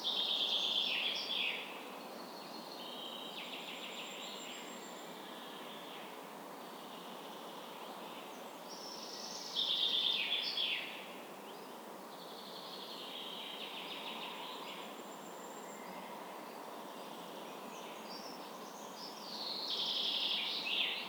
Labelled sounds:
Common Chaffinch (Fringilla coelebs)